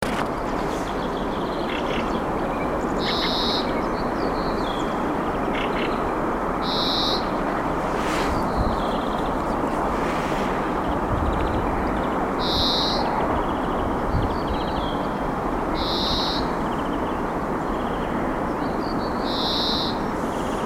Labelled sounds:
European Greenfinch (Chloris chloris)
- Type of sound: call, song
- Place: Cheboksary, gorod Cheboksary, Республика Чувашская - Чувашия, Russian Federation
- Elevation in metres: 190
- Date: 2021-04-11 08:00